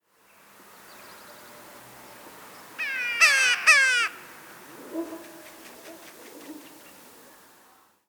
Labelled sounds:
Western Jackdaw (Coloeus monedula)
- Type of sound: flight call
- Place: Tychy Hetmańska (near Tychy), Tychy, śląskie, Poland
- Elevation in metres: 260
- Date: 2021-04-04 07:40
- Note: Urban area, Me 66, Tascam 100MK3